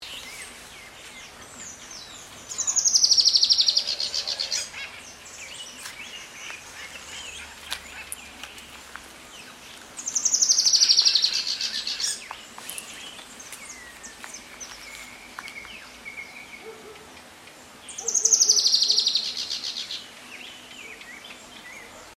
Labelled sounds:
House Wren (Troglodytes aedon)
- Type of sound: aberrant, song
- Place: Quebrada San Lorenzo (near Salta), Capital, Salta, Argentina
- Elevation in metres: 1500
- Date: 2022-11-14 08:00
- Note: About 5m away in tropical forest around hotel grounds